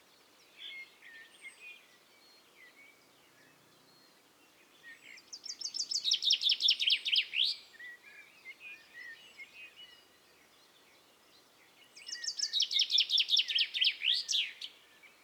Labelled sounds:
Common Chaffinch (Fringilla coelebs)
- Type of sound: song